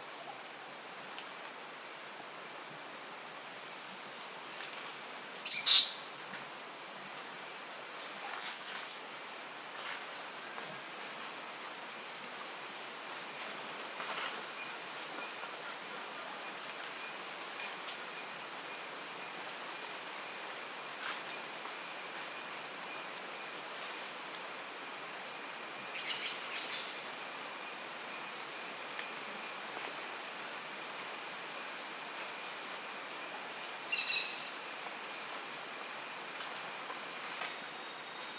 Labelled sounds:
Round-tailed Manakin (Ceratopipra chloromeros)
- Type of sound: call